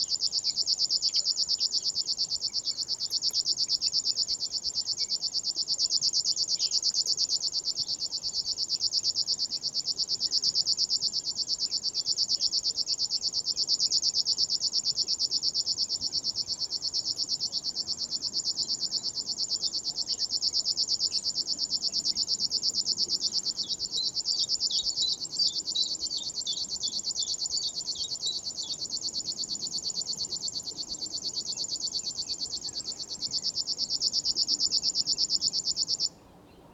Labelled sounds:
River Warbler (Locustella fluviatilis)
- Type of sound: song